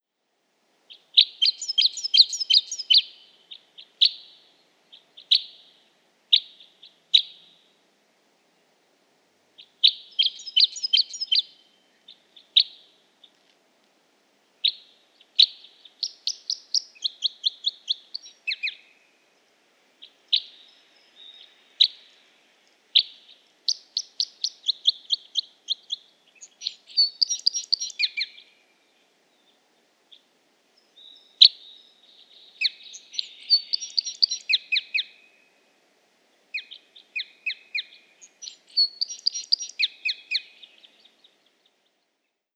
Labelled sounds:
Red Crossbill (Loxia curvirostra)
- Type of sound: flight call, song
- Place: Åsmyran, Umeå, Västerbottens län, Sweden
- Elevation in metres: 50
- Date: 2022-01-16 08:00